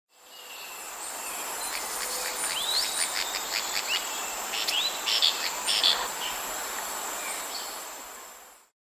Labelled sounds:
Masked Tityra (Tityra semifasciata)
- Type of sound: call
- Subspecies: nigriceps
- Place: Esmeraldas: Playa de Oro, village and vicinity, Río Santiago, Ecuador
- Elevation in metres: 60
- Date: 1996-06-21